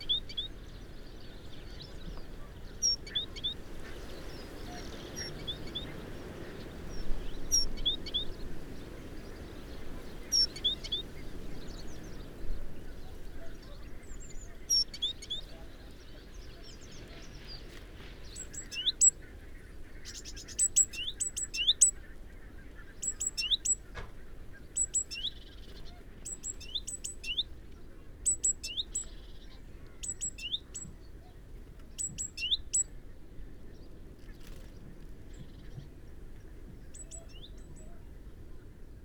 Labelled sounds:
Great Tit (Parus major)
- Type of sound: call
- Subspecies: newtoni
- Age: adult
- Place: Caerlaverock WWT, Dumfriesshire, Scotland, United Kingdom
- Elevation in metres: 10
- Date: 2022-02-01 08:58
- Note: Great tit call ... dpa 4060 mics in parabolic to MixPre3 ... not edited ... background noise